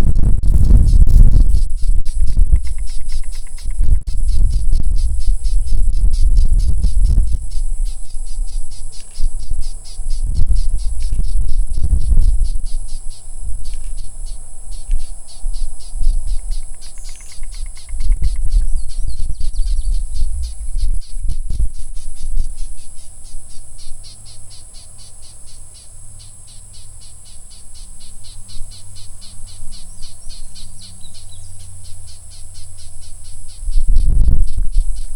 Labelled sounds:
Bell's Vireo (Vireo bellii)
- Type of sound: call